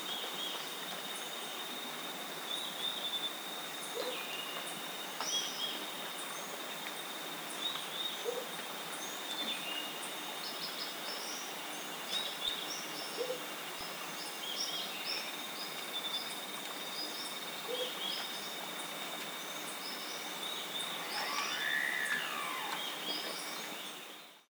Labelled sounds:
Wattled Guan (Aburria aburri)
- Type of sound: song